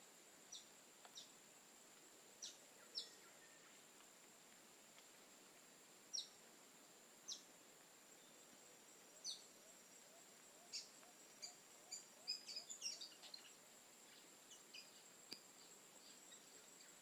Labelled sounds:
Mussau Fantail (Rhipidura matthiae)
- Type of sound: call, song
- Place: St Matthias Island, New Ireland Province, Papua New Guinea
- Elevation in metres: 40
- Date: 2018-08-02 10:00